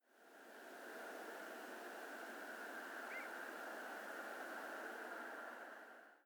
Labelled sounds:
Little Bittern (Ixobrychus minutus)
- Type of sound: flight call, nocturnal flight call
- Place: Tychy Hetmańska (near Tychy), Tychy, śląskie, Poland
- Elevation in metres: 260
- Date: 2020-08-26 21:53